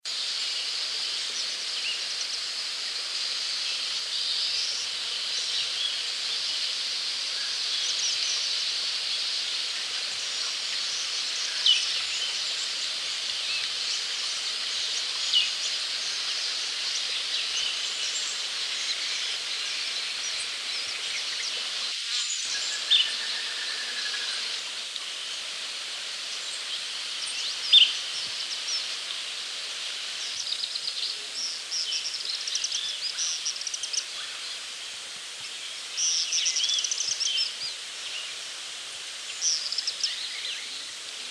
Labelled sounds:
Lesser Swallow-tailed Swift (Panyptila cayennensis)
- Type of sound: call, song
- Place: Fazenda Pedra Branca, Estação Ecológica de Murici, Murici, Alagoas, Brazil
- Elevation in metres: 420
- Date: 2018-02-25 12:50
- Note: DCB 744-3